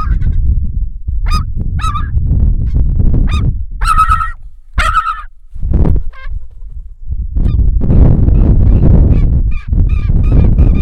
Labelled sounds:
Brown Skua (Stercorarius antarcticus)